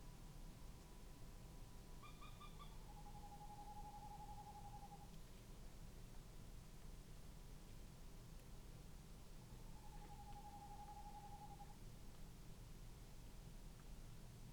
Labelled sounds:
Tawny Owl (Strix aluco)